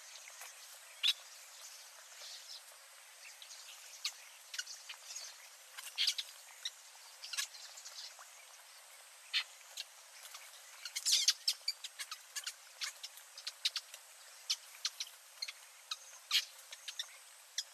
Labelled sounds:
Black-headed Weaver (Ploceus melanocephalus)